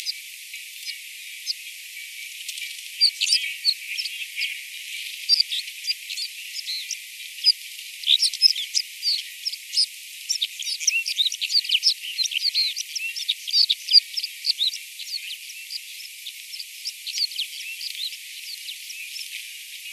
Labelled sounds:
White-winged Snowfinch (Montifringilla nivalis)
- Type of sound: flight call, song
- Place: Pyrénées National Park (near Bagnères-de-Bigorre), Hautes-Pyrénées, Midi-Pyrénées, France
- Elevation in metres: 2100
- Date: 2014-06-27 13:00